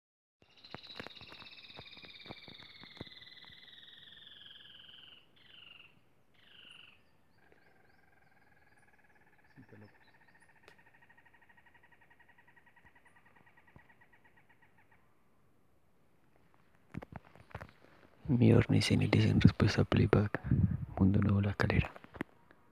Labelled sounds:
Ash-colored Tapaculo (Myornis senilis)
- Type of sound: call
- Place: PNN Chingaza, El Manzano - Mundo Nuevo, La Calera, Cundinamarca, Colombia
- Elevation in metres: 2900
- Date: 2016-01-30 09:30